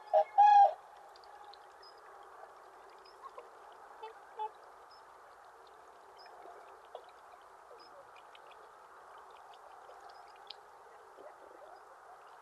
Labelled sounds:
Whooper Swan (Cygnus cygnus)
- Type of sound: call